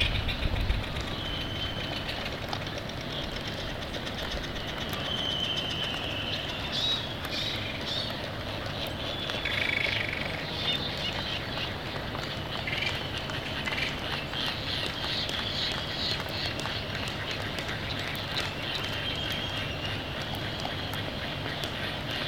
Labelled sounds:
Laysan Albatross (Phoebastria immutabilis)